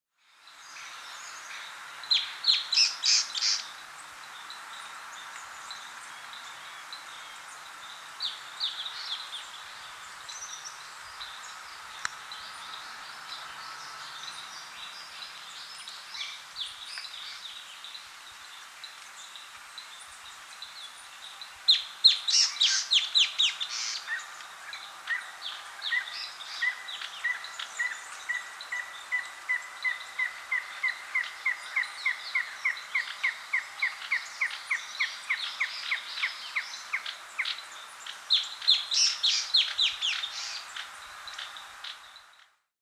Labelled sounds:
Streak-headed Antbird (Drymophila striaticeps)
- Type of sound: song
- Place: Abra Patricia road, San Martín, Peru
- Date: 2008-01-05 08:10
- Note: ID certainty 100%. (Archiv. tape 526 side A track 113 seq. A)